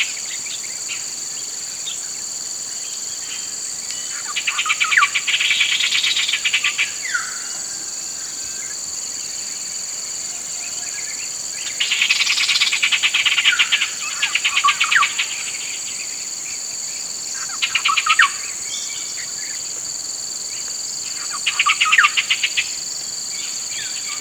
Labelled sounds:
Bold-striped Tit-Babbler (Mixornis bornensis)